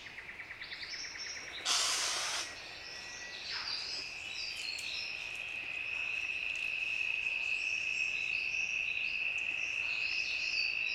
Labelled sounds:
Lewin's Honeyeater (Meliphaga lewinii)
- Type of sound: song